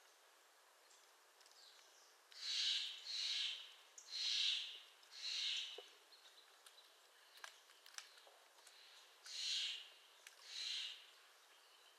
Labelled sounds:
Steller's Jay (Cyanocitta stelleri)
- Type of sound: call